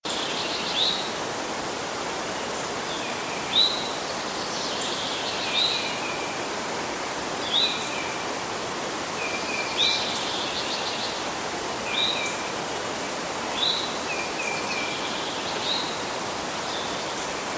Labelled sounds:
Eastern Towhee (Pipilo erythrophthalmus)
- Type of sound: call
- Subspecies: erythrophthalmus
- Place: Brinton Brook Sanctuary, Croton, New York, United States
- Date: 2013-05-04 10:30